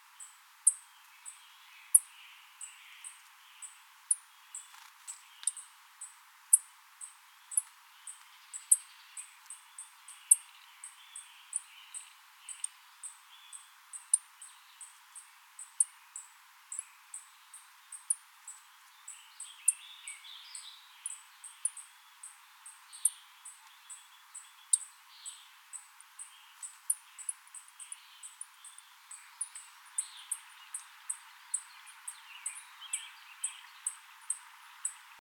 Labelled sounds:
Orange-crowned Warbler (Leiothlypis celata)
- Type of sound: call